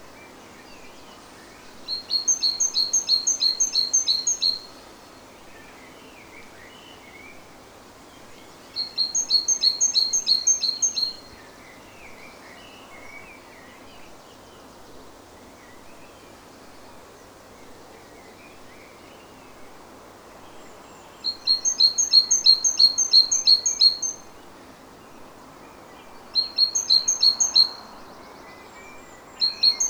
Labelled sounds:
Great Tit (Parus major)
- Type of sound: song